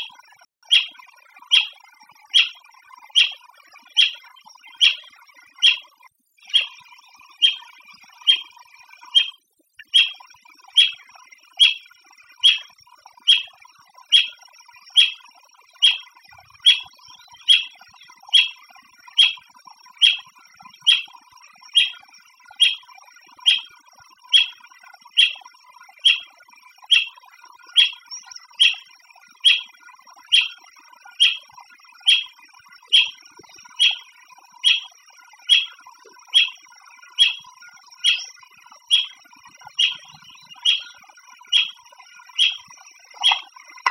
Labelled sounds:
Brasilia Tapaculo (Scytalopus novacapitalis)
- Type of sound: song